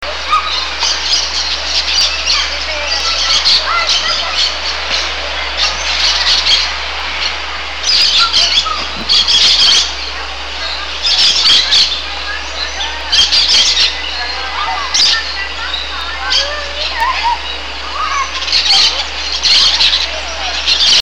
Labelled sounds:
Yellow-chevroned Parakeet (Brotogeris chiriri)
- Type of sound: flight call
- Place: Parque Treze de Maio, Recife, Pernambuco, Brazil
- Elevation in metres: 0
- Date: 2007-01-25 13:00
- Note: A flock foraging at canopy of Ficus microcarpa